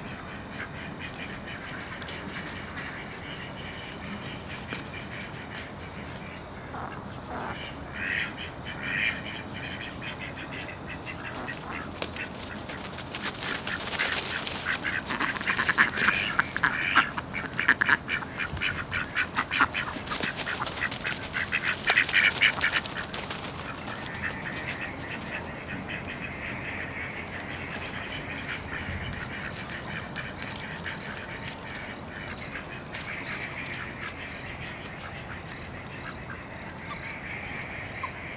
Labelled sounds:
Mallard (Anas platyrhynchos)
- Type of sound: call